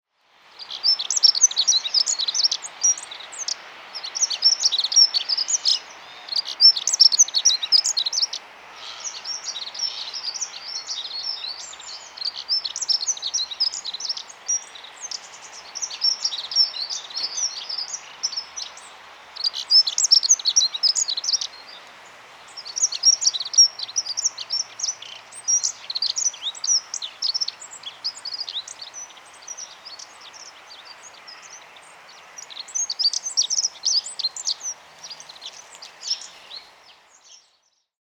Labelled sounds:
Dunnock (Prunella modularis)
- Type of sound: song
- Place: Saintes, Charente-Maritime, Nouvelle-Aquitaine, France
- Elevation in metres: 10
- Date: 2023-01-24 08:45
- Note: High-pass filtered. sd702 + pro mini parabolic + pip mic (em172)